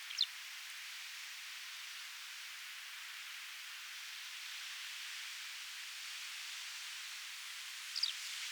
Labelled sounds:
Eurasian Skylark (Alauda arvensis)
- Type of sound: call
- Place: Gedser Odde, Gedser Point, most southern point of Scandinavia, Denmark
- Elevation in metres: 8
- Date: 2019-03-02 08:12